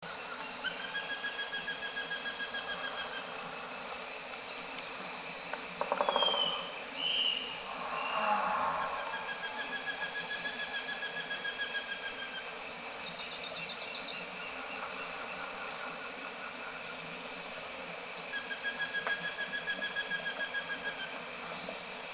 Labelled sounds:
Spot-breasted Woodpecker (Colaptes punctigula)
- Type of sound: song
- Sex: male
- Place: Purus River, Boca do Acre, State of Amazonas, Brazil
- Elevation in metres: 150
- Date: 2016-05-26 06:30
- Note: FCF01660 - Fonoteca Casa da Floresta